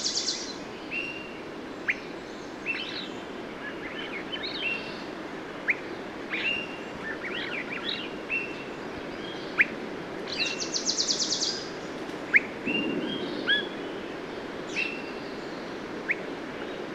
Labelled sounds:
Swainson's Thrush (Catharus ustulatus)